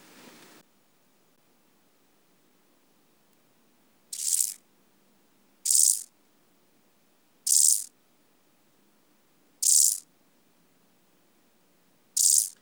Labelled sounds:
Field Grasshopper (Chorthippus brunneus)
- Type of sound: calling song